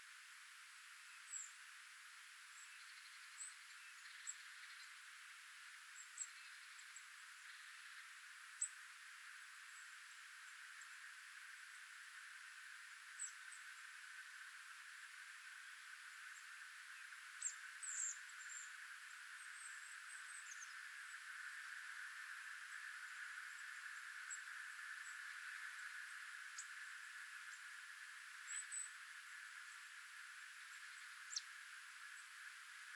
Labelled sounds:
Marsh Tit (Poecile palustris)
- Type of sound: alarm call